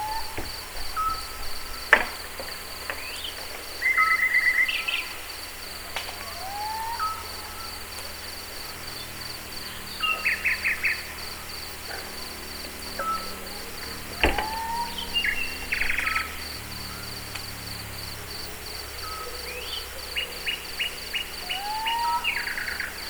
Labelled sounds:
Eurasian Scops Owl (Otus scops)
- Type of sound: song